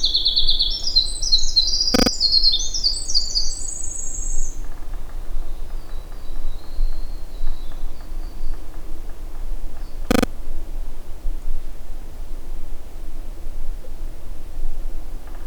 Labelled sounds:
Winter Wren (Troglodytes hiemalis)
- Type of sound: song